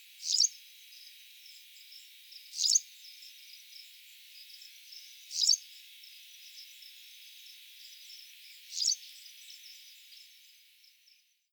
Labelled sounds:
Graceful Prinia (Prinia gracilis)
- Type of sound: song